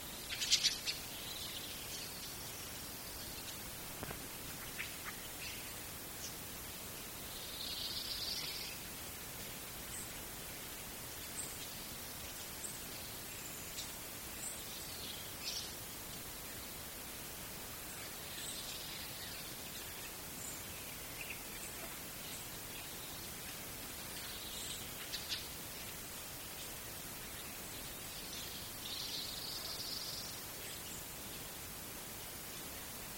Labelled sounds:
Eyebrowed Thrush (Turdus obscurus)
- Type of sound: alarm call, subsong
- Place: Mount Kerinci, West Sumatra, Sumatra, Indonesia
- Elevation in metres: 2100
- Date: 2015-02-27 11:30